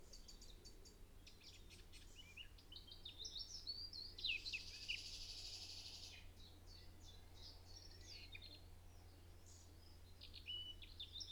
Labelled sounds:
Eurasian Blackcap (Sylvia atricapilla)
- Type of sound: song
- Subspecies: atricapilla
- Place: Ryedale District (near West Lutton), North Yorkshire, England, United Kingdom
- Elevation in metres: 100
- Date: 2021-05-02 06:37